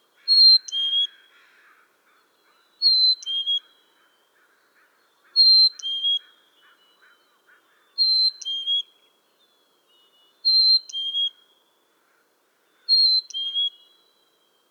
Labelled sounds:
Black-capped Chickadee (Poecile atricapillus)
- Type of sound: song